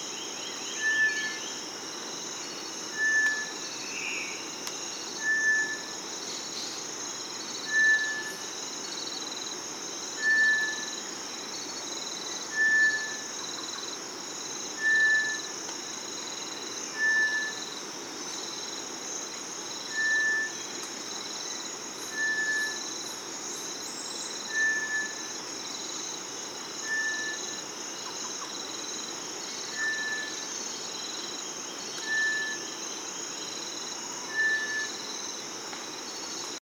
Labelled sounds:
Cinereous Tinamou (Crypturellus cinereus)
- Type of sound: song